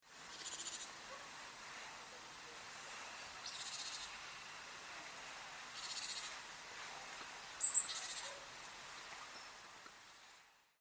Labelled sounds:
Great Tit (Parus major)
- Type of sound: call
- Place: Briteiros (Santo Estêvão), Guimarães, Braga, Portugal
- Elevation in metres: 130
- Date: 2021-11-07 15:08